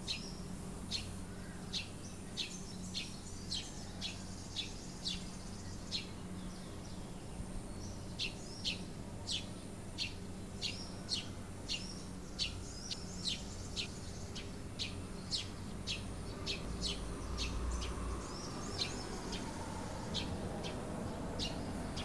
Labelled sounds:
Eurasian Tree Sparrow (Passer montanus)